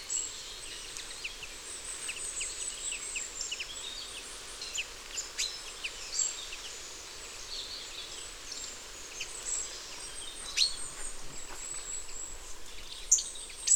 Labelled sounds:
Common Linnet (Linaria cannabina)
- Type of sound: song